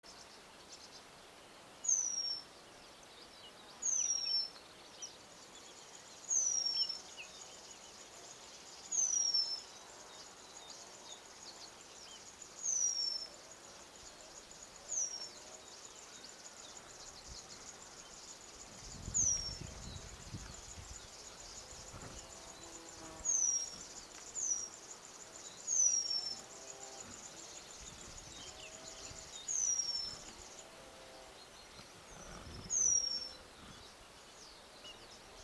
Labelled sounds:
Eurasian Penduline Tit (Remiz pendulinus)
- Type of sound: call-song
- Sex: male
- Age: adult
- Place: Soldybaevo, Kozlovskiy Rayon, Chuvashia Republic, Russian Federation
- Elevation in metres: 50
- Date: 2023-06-09 10:30